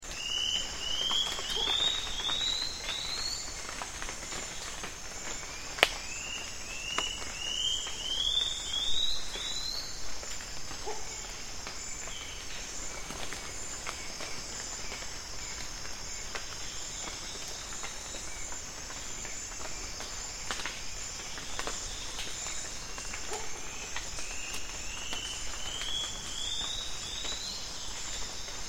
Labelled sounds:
Crimson Fruitcrow (Haematoderus militaris)
- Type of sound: call
- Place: Paragominas, PA, Brazil, Bacia 549
- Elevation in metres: 100
- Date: 2011-05-20 06:30
- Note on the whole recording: the soft ´bock´ call notes, Fazenda Cikel, Bacia 549